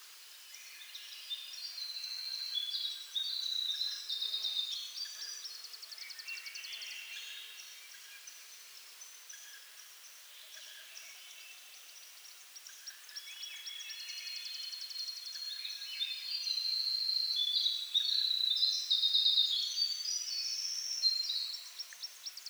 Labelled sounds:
Winter Wren (Troglodytes hiemalis)
- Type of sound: song